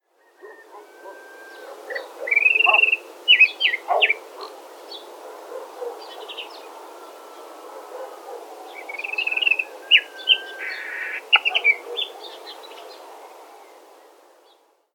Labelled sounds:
Chestnut-vented Warbler (Curruca subcoerulea)
- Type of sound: call
- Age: adult
- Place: City of Matlosana (near Klerksdorp), Southern DC, North West, South Africa
- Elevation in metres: 1300
- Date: 2020-05-15 07:00
- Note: I recorded Prinia and suddenly this bird calls from same bush. In suburbia